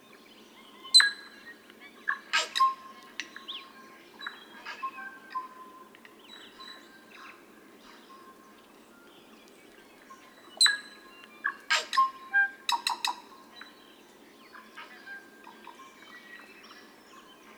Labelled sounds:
Tui (Prosthemadera novaeseelandiae)
- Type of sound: song